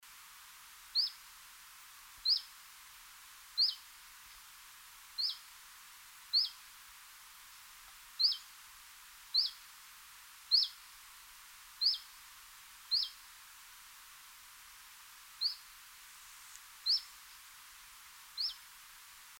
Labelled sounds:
Common Chiffchaff (Phylloscopus collybita)
- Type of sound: call
- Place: Meadow Nannhofen, Oberbayern, Bayern, Germany
- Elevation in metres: 550
- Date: 2017-08-21 18:30